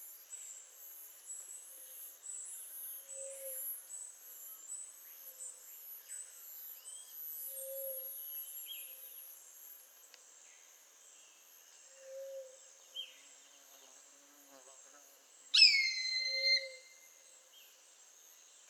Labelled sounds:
Slate-colored Hawk (Buteogallus schistaceus)
- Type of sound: call